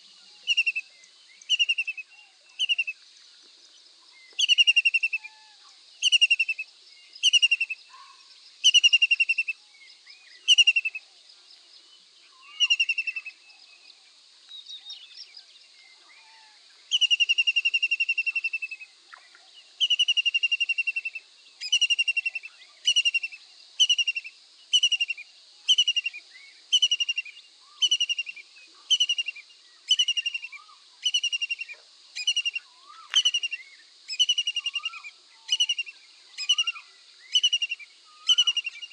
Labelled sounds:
White-throated Kingfisher (Halcyon smyrnensis)
- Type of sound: call